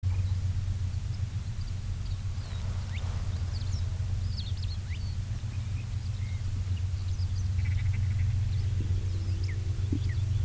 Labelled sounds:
Kentish Plover (Charadrius alexandrinus)
- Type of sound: call
- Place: Zhalagash District, Kyzylorda Province, Kazakhstan
- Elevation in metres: 100
- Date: 2014-05-01 05:30